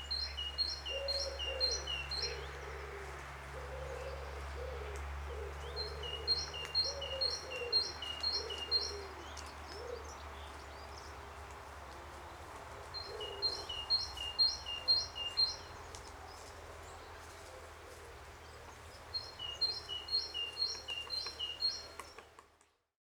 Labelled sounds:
Great Tit (Parus major)
- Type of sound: song